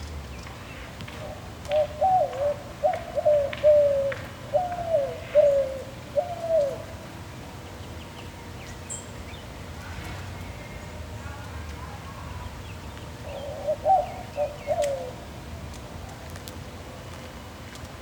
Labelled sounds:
White-winged Dove (Zenaida asiatica)
- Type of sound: song
- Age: adult
- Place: Todos Santos, La Paz, Baja California Sur, Mexico
- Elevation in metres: 20
- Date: 2023-02-25 8:32
- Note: Long song and short song